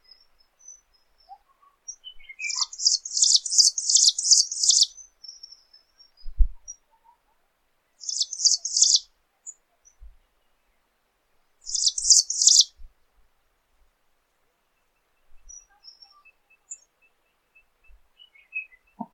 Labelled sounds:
Himalayan Prinia (Prinia crinigera)